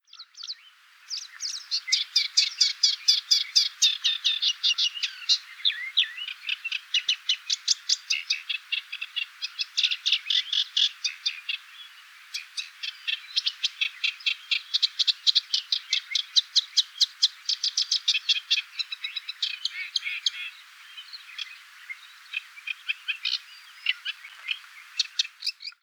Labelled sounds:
African Reed Warbler (Acrocephalus baeticatus)
- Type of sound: song
- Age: adult
- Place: City of Matlosana (near Klerksdorp), Southern DC, North West, South Africa
- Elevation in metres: 1300
- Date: 2019-11-01 05:00
- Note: Bird calling from grass along canal leading from dam